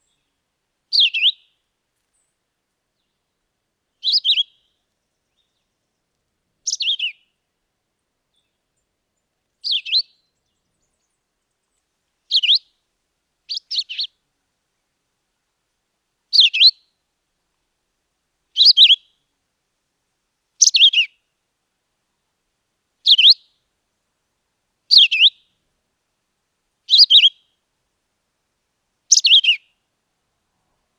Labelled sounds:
Philadelphia Vireo (Vireo philadelphicus)
- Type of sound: song